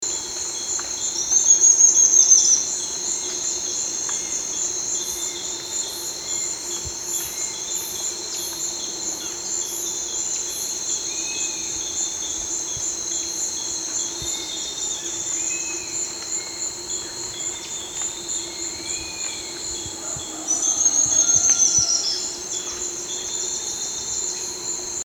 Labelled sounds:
Rio Madeira Stipplethroat (Epinecrophylla amazonica)
- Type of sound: song
- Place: Careiro, Amazonas, Brazil
- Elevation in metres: 20
- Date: 2020-07-10 06:30